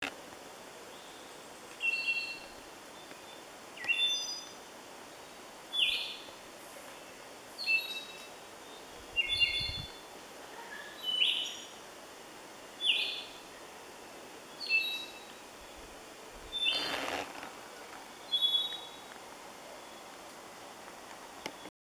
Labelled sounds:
Andean Solitaire (Myadestes ralloides)
- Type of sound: song
- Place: Jardín, Antioquia, Colombia
- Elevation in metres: 2600
- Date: 2015-12-15 08:30